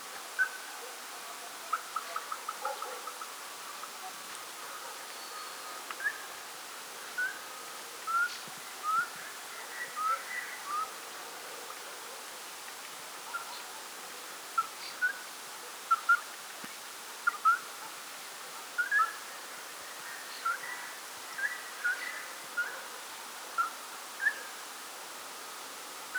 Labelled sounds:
Moustached Turca (Pteroptochos megapodius)